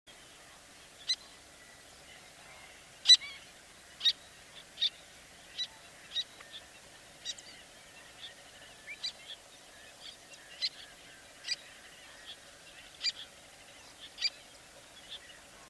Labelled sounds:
Little Tern (Sternula albifrons)
- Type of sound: flight call
- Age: juvenile
- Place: salinas de bonanza, sanlúcar de barrameda, cádiz, andalucía, Spain
- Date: 2016-08-07